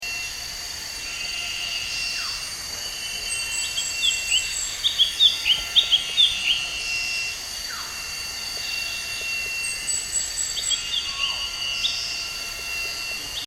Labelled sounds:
Lesser Green Leafbird (Chloropsis cyanopogon)
- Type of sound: call
- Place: Johor, Panti Forest Reserve, Bunker Trail, cKm5, Malaysia
- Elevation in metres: 50
- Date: 2017-04-17 09:00